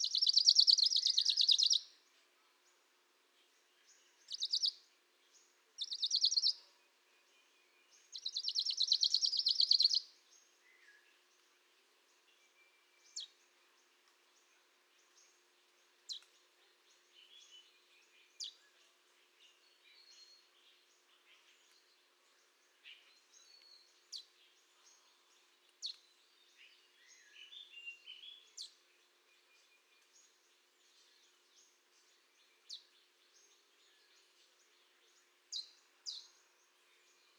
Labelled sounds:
Emei Leaf Warbler (Phylloscopus emeiensis)